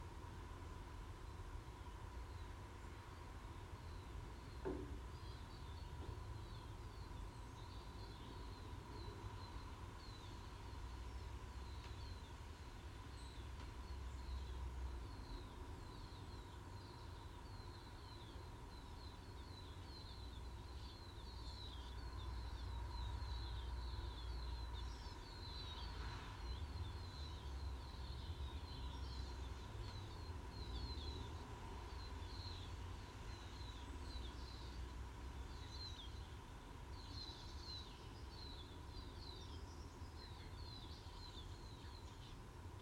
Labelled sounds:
Eurasian Siskin (Spinus spinus)
- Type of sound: call, nocturnal flight call
- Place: Edsgatan, Karlstad, Värmlands län, Sweden
- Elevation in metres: 60
- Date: 2020-10-05 05:00